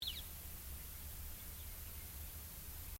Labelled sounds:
Grey Honeyeater (Conopophila whitei)
- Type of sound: call
- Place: Juna Downs, Western Australia, Australia
- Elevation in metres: 800
- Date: 2013-01-23 08:55
- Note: iPhone recording. Single note call used at nest location. Tall, sparsely-leaved Acacia aneura surrounding an overflowing bore. No other vegetation. Nest was at the top of one of the trees, c. 3.5 m above ground. Bird was at this level but in adjacent canopy